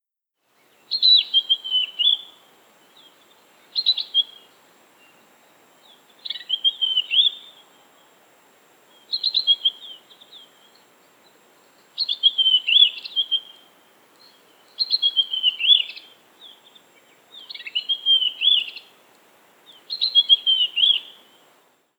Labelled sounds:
Kalahari Scrub Robin (Cercotrichas paena)
- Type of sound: song
- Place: Langberg Guest Farm, Northern Cape, South Africa
- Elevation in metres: 1200
- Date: 2017-09-01 07:12
- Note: Bird calling in the carpark at Langberg Guest Farm, Northern Cape, South Africa. Amplification Peak -3.0dB, Noise Reduction 12dB, High Pass Filter 300hz 12dB